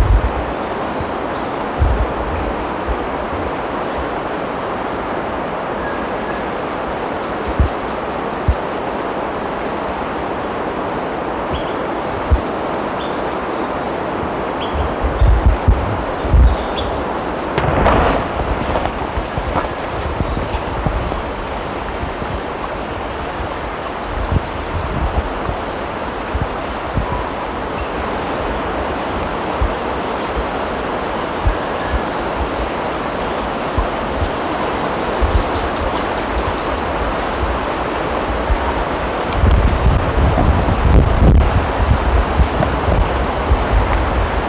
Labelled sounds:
Yellow-rumped Antwren (Euchrepomis sharpei)
- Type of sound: Song